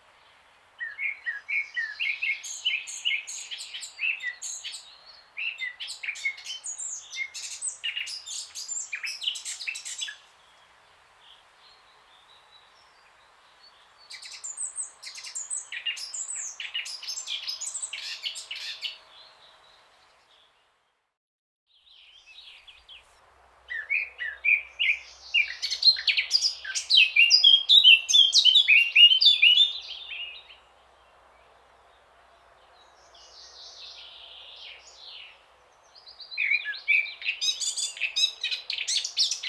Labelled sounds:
Eurasian Blackcap (Sylvia atricapilla)
- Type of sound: song